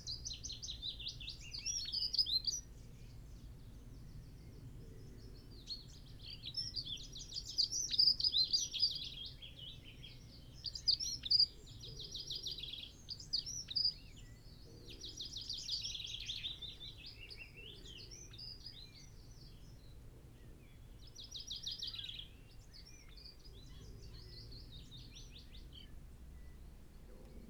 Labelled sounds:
Willow Warbler (Phylloscopus trochilus)